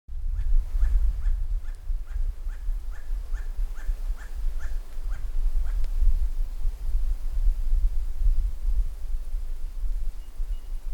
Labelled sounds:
Emerald Toucanet (Aulacorhynchus prasinus)
- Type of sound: call
- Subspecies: virescens
- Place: RN Dipilto-Jalapa--Sendero Las Huellas del Mogoton (arriba del 1600 m), Nueva Segovia, Nicaragua
- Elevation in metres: 1900
- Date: 2016-06-14 09:30
- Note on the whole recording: Bird was calling in agitation after the female had been caught in an adjacent mist net